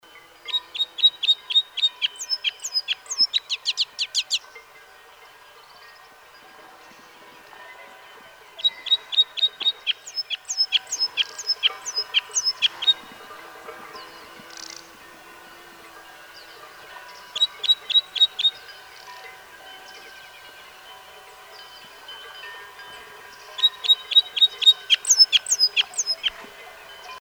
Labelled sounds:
Red Crossbill (Loxia curvirostra)
- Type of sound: song
- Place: Rasos de Peguera, Bergueda, Catalunya, Spain
- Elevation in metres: 1900
- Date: 2017-07-20 09:30